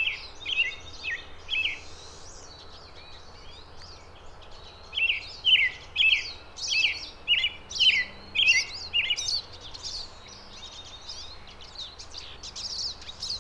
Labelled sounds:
American Robin (Turdus migratorius)
- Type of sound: song